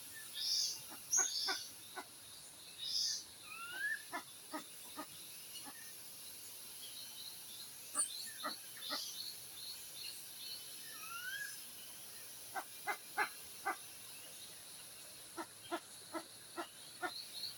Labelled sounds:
Boat-billed Heron (Cochlearius cochlearius)
- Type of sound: song